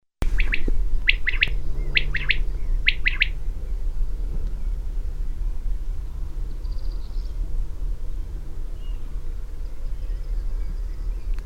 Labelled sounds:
Common Quail (Coturnix coturnix)
- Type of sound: call
- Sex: male
- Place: Ryedale District (near Helperthorpe), North Yorkshire, England, United Kingdom
- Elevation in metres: 100
- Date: 2008-06-13 21:26
- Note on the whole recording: Quail calling ... parabolic ... no filtering ... lots of background noise